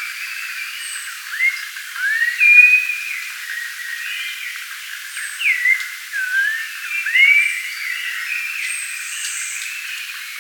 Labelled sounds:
Tanzanian Illadopsis (Illadopsis distans)
- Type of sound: song